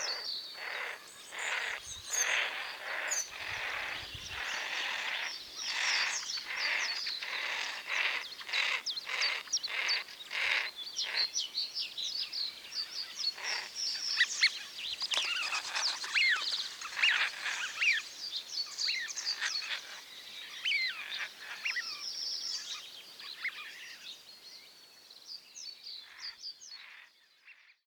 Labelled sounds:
Eurasian Wigeon (Mareca penelope)